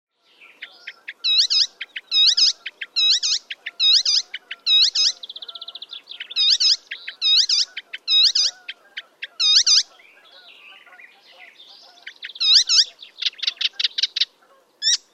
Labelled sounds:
Icterine Warbler (Hippolais icterina)
- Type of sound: song
- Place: Groot Schietveld, Brecht, Antwerpen, Belgium
- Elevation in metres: 20
- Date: 2018-05-20 06:45